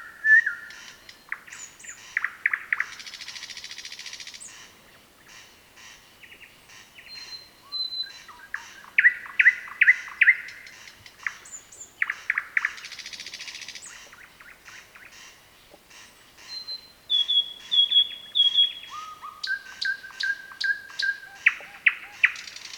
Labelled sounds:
Thrush Nightingale (Luscinia luscinia)
- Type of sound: song